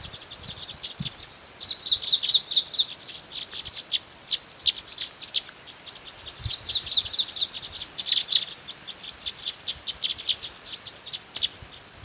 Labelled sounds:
Red Crossbill (Loxia curvirostra)
- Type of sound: call
- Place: Egmond-Binnen, Bergen, Noord-Holland, Netherlands
- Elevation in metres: 10
- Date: 2019-06-29 10:30